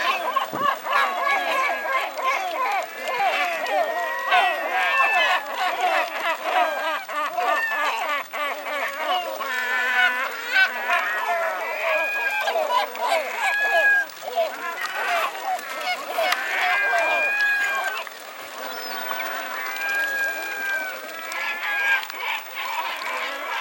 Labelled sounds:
Great Black-backed Gull (Larus marinus)
- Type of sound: call